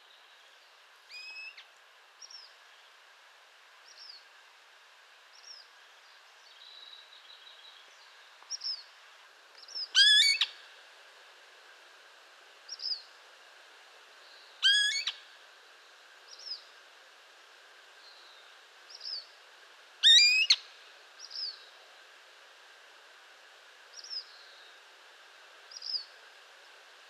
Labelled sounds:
Eared Quetzal (Euptilotis neoxenus)